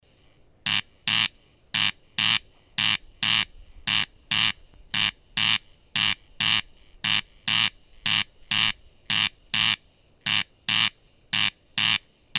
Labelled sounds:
Corn Crake (Crex crex)
- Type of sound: song
- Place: Holmegårds mose, Rødebro, Denmark
- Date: 2009-06-21
- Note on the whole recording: bird number 2 out of 8 singing males this nigth . Recording distance 10 meters